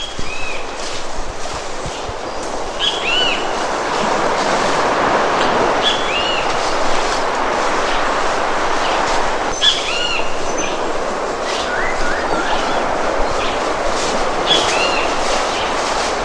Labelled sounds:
Great Kiskadee (Pitangus sulphuratus)
- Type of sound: call
- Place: Panama Barro Colorado Island, Colon province, Panama
- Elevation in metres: 0